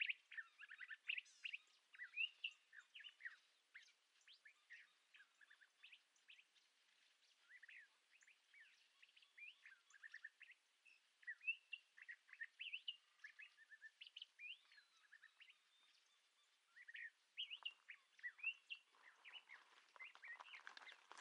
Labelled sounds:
Curve-billed Thrasher (Toxostoma curvirostre)
- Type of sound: song